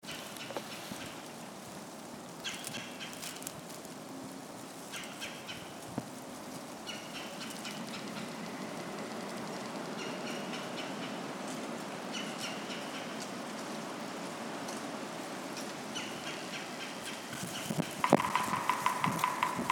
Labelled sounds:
Yellow-bellied Sapsucker (Sphyrapicus varius)
- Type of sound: drumming
- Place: Dryden (near Ithaca), Tompkins County, New York, United States
- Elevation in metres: 460
- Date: 2021-04-09 08:00